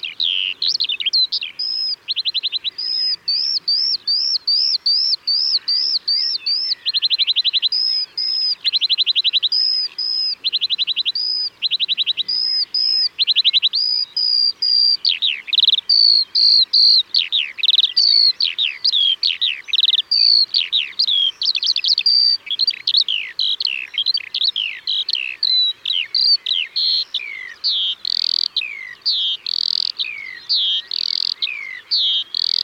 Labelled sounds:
Eurasian Skylark (Alauda arvensis)
- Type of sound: song